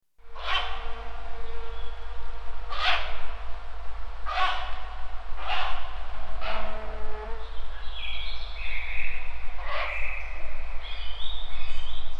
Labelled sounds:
Ural Owl (Strix uralensis)
- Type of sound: alarm call
- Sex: female
- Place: Saviniemi, Mäntyharju, Finland
- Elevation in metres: 110
- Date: 1989-06-16